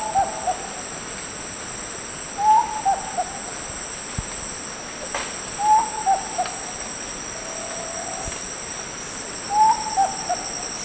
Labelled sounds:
Dusky Pigeon (Patagioenas goodsoni)